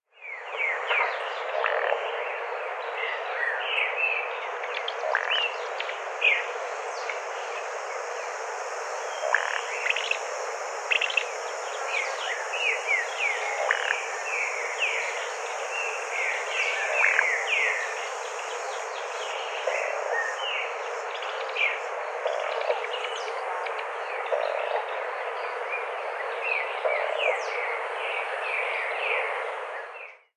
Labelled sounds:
Croaking Ground Dove (Columbina cruziana)
- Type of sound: song
- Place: Jaén area, Cajamarca, Peru
- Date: 2007-12-26 15:15
- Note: ID certainty 100%. (Archiv. tape 522 side A track 73 seq. A)